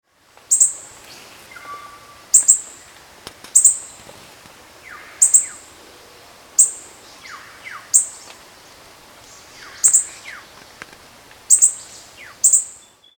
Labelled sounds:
Asian Stubtail (Urosphena squameiceps)
- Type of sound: call
- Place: Karimganj, Assam, India
- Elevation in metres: 59
- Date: 2018-11-09 07:10